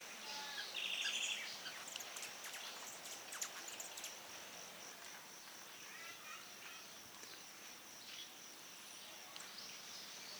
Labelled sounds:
Swallow-tailed Hummingbird (Eupetomena macroura)
- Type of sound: song
- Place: Serra Castelhana, Saquarema, Rio de Janeiro, Brazil
- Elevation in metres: 70
- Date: 2010-11-02 12:39